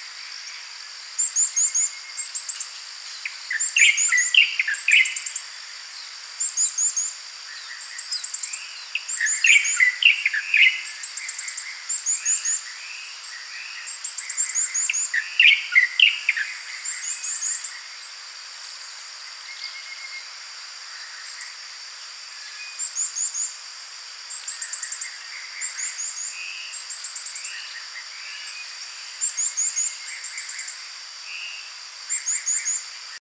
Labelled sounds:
Chestnut-bellied Tit (Sittiparus castaneoventris)
- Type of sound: call